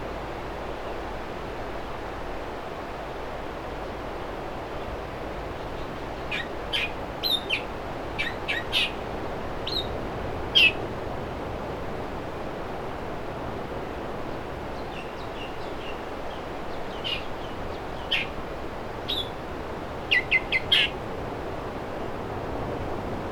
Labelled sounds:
Cook Reed Warbler (Acrocephalus kerearako)
- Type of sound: song